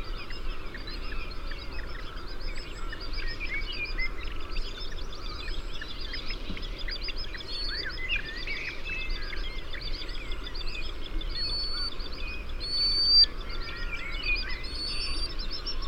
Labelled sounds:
Common Sandpiper (Actitis hypoleucos)